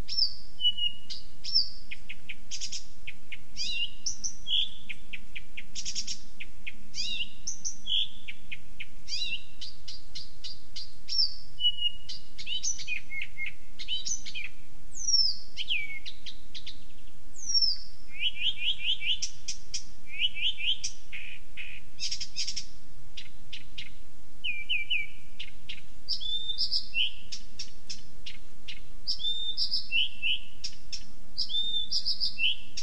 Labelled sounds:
Blyth's Reed Warbler (Acrocephalus dumetorum)
- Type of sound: song